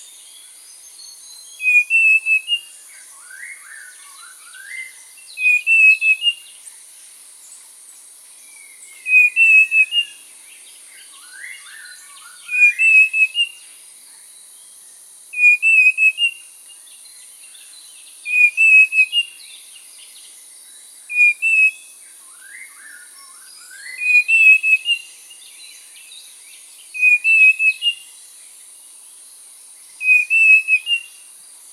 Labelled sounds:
Large Niltava (Niltava grandis)
- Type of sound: song